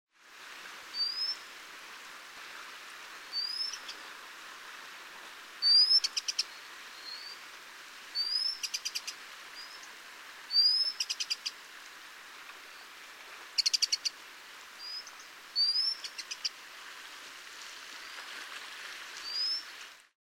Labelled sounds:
White-capped Redstart (Phoenicurus leucocephalus)
- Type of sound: call
- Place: Bei Zha Forest Reserve, Nangqian, Qinghai, China
- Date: 2019-07-14 17:30